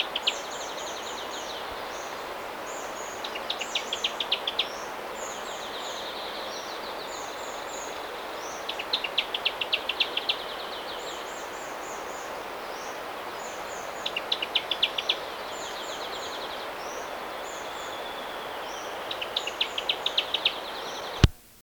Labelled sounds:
Rand's Warbler (Randia pseudozosterops)
- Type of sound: song